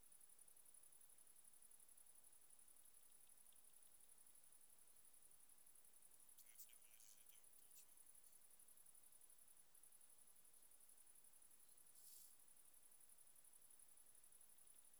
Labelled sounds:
Tessellana tessellata
- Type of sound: calling song
- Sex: male
- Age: adult
- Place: (Aragon – Huesca); Pedruel; road verge, 25VII2021 loc 1, Spain
- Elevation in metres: 635
- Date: 2021-07-25 23:28